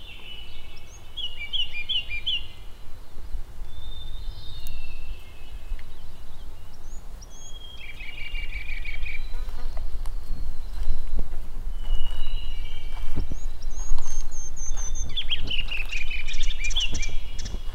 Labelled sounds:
Ruby-crowned Kinglet (Corthylio calendula)